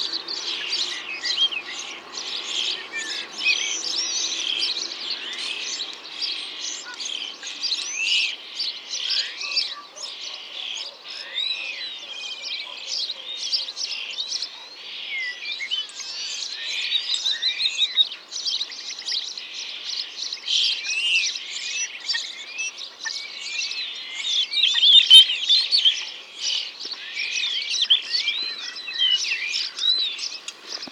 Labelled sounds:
Spotless Starling (Sturnus unicolor)